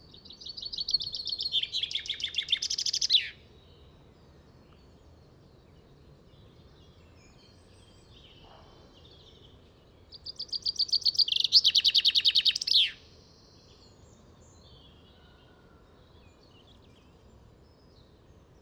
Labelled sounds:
Common Chaffinch (Fringilla coelebs)
- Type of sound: song
- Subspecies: gengleri
- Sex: male
- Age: adult
- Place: Forest of Dean District (near Parkend), Gloucestershire, England, United Kingdom
- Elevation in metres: 110
- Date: 2024-04-20 11:01